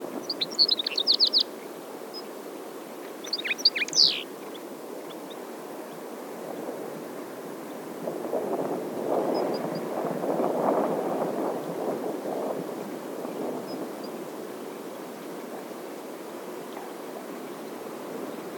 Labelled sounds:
Lawrence's Goldfinch (Spinus lawrencei)
- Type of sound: song
- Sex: male
- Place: Valyermo, Los Angeles County, California, United States
- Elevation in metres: 1700
- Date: 2019-06-15 17:46
- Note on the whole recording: Recorded at a range of about 4 meters in windy conditions. The bird was perched on an oak that was laden with mistletoe. Habitat: montane wash with scattered canyon live oaks, bigcone Douglas-fir, mountain mahogany, and montane chaparral. Equipment: Sony PCM-M10, Sennheiser ME62, and a Telinga 22 inch parabola hand-held